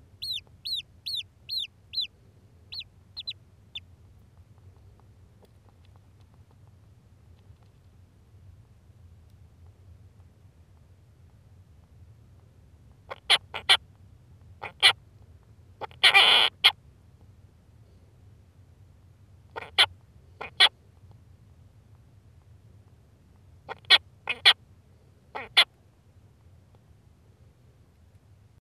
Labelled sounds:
European Storm Petrel (Hydrobates pelagicus)